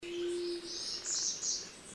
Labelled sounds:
Townsend's Warbler (Setophaga townsendi)
- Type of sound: song
- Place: Campamento El Triunfo, Chiapas, Mexico
- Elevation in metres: 2000
- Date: 2015-03-24 08:40